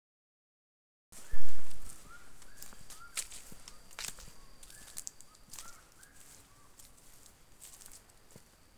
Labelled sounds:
Slaty-breasted Wood Rail (Aramides saracura)
- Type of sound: song
- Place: Bocaina de Minas, Minas Gerais, Brazil
- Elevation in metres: 1100
- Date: 2023-06-29 07:00